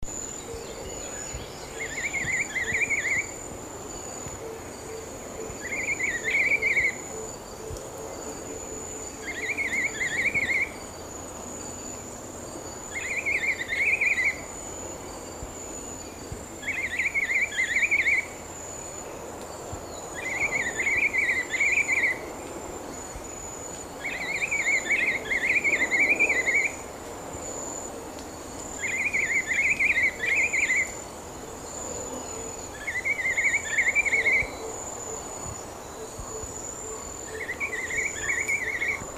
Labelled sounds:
East Coast Akalat (Sheppardia gunningi)
- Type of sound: song
- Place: Arabuko-Sokoke Forest, Kenya
- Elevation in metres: 0
- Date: 2010-08-12